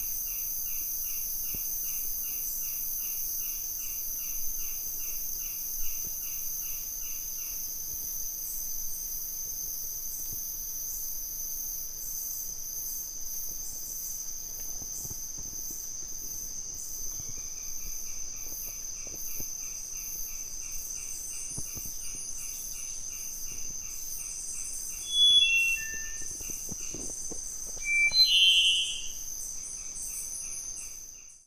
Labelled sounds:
Varied Solitaire (Myadestes coloratus)
- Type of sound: song